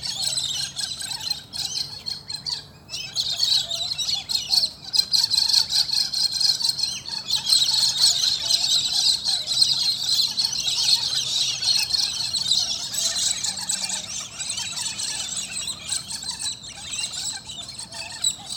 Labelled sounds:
Galah (Eolophus roseicapilla)
- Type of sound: call